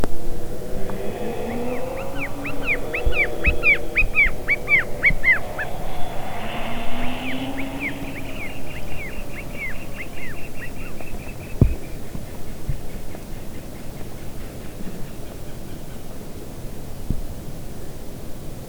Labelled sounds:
Jameson's Snipe (Gallinago jamesoni)
- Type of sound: song
- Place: Muñamachay, La Paz, BO, Bolivia
- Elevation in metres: 3451
- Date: 2006-03-10 05:40
- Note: Habitat: High puna. Weather: Cold, overcast. Perch height: 40+m. Distance to observer: 40+m. Id-ed by: Voice. Sex of main vocalizer: M?. Number vocalizing: 2